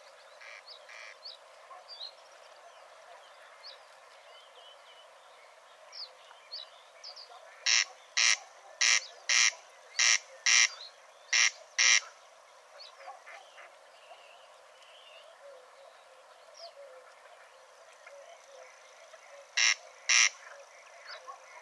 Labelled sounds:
Corn Crake (Crex crex)
- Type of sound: song